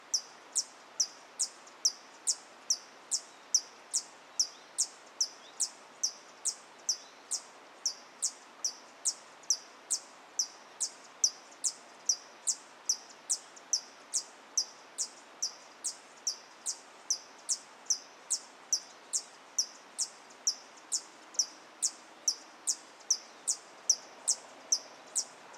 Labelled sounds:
Lesser Violetear (Colibri cyanotus)
- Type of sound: song
- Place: Páramo (near San Gerardo de Dota), Pérez Zeledón, San José, Costa Rica
- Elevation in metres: 2300
- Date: 2024-01-13 15:00